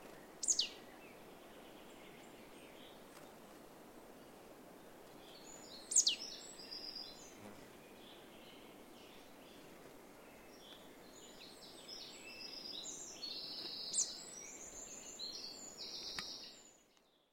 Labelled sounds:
Marsh Tit (Poecile palustris)
- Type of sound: call
- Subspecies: palustris
- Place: Bielaviežskaja Pušča, Hajnówka County, Podlaskie Voivodeship, Poland
- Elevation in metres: 140
- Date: 2019-05-04 11:00